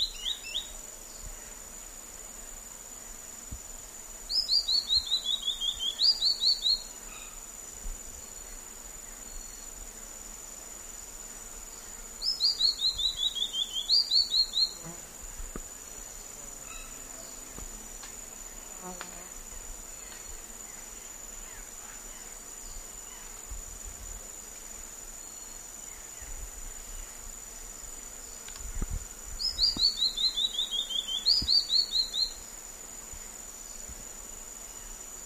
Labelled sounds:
Tropical Gnatcatcher (Polioptila plumbea)
- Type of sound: song